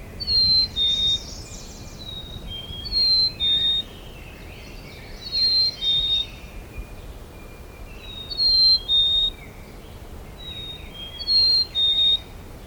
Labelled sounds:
Black-capped Chickadee (Poecile atricapillus)